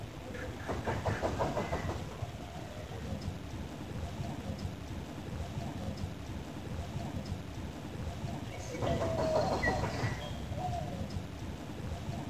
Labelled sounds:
Least Bittern (Ixobrychus exilis)
- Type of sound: song
- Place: Laguna Division Conservation Area, Yuma County, Arizona, United States
- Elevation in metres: 50
- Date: 2020-05-12 06:00